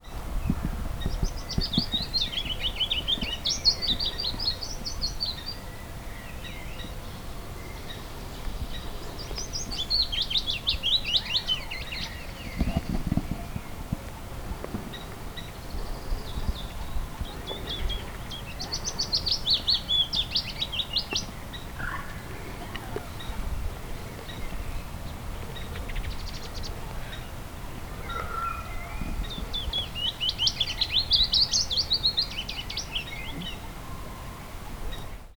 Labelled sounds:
Willow Warbler (Phylloscopus trochilus)
- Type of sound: song
- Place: Marcaria, Provincia di Mantova, Lombardia, Italy
- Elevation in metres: 20
- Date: 2021-04-10 16:00